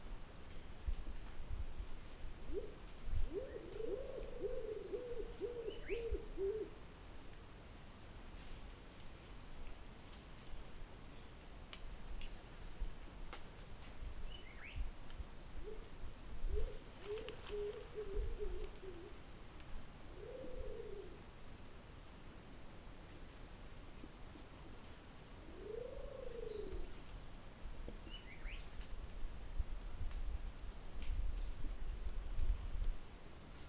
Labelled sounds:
Sclater's Myzomela (Myzomela sclateri)
- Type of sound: call
- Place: Restorf Island, Kimbe Bay, New Britain, Papua New Guinea
- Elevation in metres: 0
- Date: 2015-04-17 08:30
- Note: Small numbers seen in canopy of limestone islet